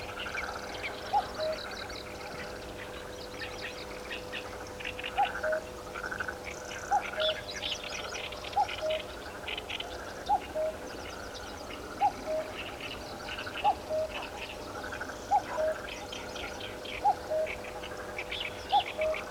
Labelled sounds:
Pallas's Grasshopper Warbler (Helopsaltes certhiola)
- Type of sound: song